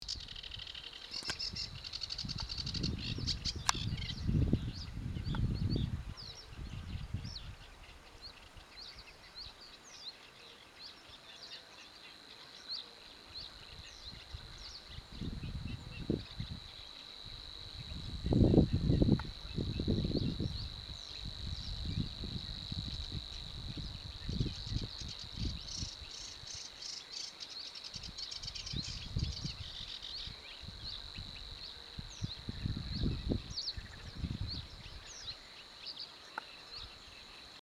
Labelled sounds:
Sedge Warbler (Acrocephalus schoenobaenus)
- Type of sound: song
- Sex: male
- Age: adult
- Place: Toky, Pidvolochys'kyi district, Ternopil's'ka oblast, Ukraine
- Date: 2020-06-07 20:13